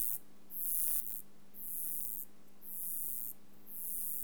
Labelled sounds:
Rough Saddle Bush-cricket (Uromenus rugosicollis)
- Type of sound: calling song
- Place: Pyrenees-Orien., Canigou (an der Auffahrt), France
- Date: 1984-08-27